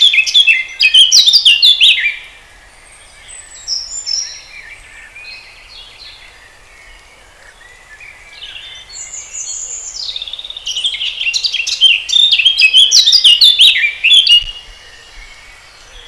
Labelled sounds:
Eurasian Blackcap (Sylvia atricapilla)
- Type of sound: song